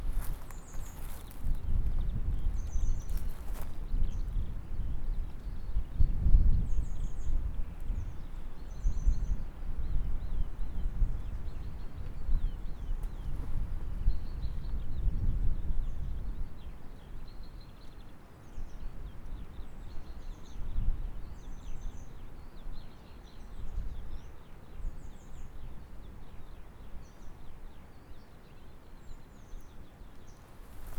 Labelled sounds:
Grey Wagtail (Motacilla cinerea)
- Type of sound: song
- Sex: male
- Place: Ubby (Jumkil) norra, Uppsala, Uppsala län, Sweden
- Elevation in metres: 20
- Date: 2021-04-04 11:30